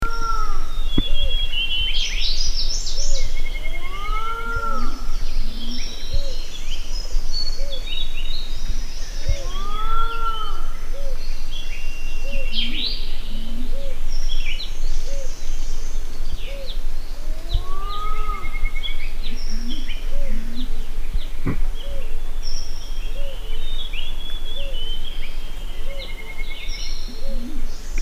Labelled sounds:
Blyth's Tragopan (Tragopan blythii)
- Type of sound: song
- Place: Eaglenest Wildlife Sanctuary, Arunachal Pradesh, India
- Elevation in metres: 2200
- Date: 2012-04-25 06:45
- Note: Natural song - same bird as XC106122. Missed the first couple of notes